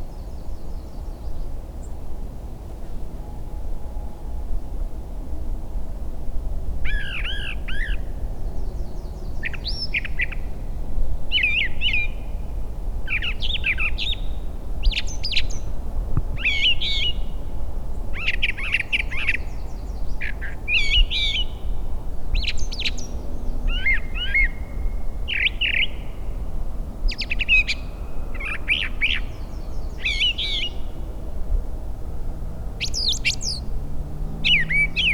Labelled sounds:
Brown Thrasher (Toxostoma rufum)
- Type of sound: song